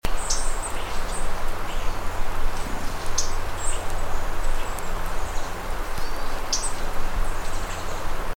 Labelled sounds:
MacGillivray's Warbler (Geothlypis tolmiei)
- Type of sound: call
- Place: Rocky Point Bird Observatory, Metchosin, Vancouver Island, BC, Canada
- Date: 2012-08-24 09:19